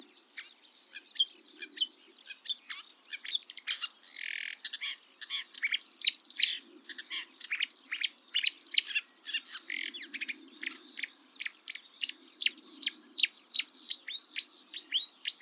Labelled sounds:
Marsh Warbler (Acrocephalus palustris)
- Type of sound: song
- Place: Dahme-Spreewald (near Heidesee), Brandenburg, Germany
- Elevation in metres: 30
- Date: 2020-06-16 05:12